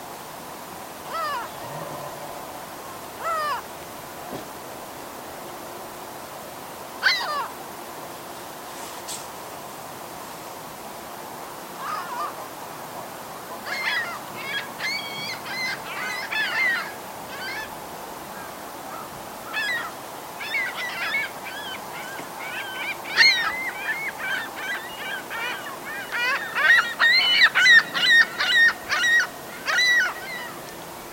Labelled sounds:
Ring-billed Gull (Larus delawarensis)
- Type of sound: call
- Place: Croton Train Station, Croton, New York, United States
- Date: 2014-03-09 13:00
- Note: A few birds displaying. Territorial?